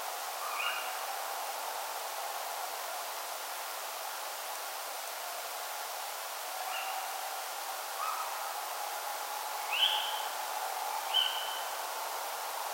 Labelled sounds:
Tawny Owl (Strix aluco)
- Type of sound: call
- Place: Dresden, Sachsen, Germany
- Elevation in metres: 130
- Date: 2022-03-06 01:02
- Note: Tawny Owl - solved by Knut Grünitz